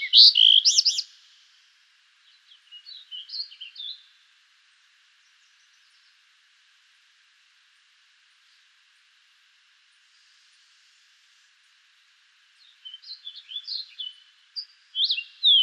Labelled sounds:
Slate-colored Fox Sparrow (Passerella schistacea)